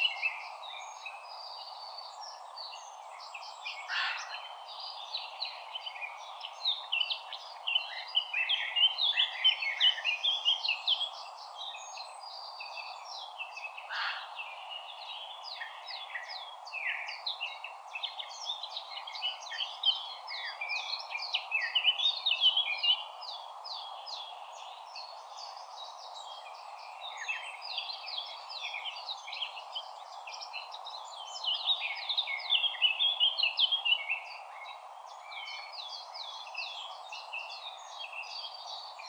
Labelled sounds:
Eurasian Blackcap (Sylvia atricapilla)
- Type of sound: song